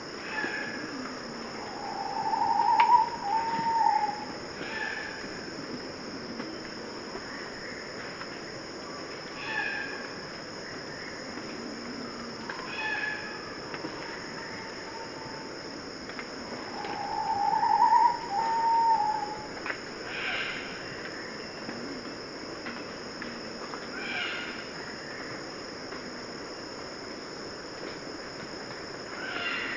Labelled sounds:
Papuan Pitta (Erythropitta macklotii)
- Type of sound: Song